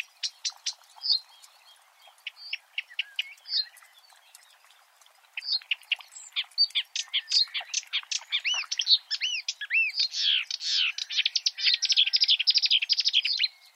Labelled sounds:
Marsh Warbler (Acrocephalus palustris)
- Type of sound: song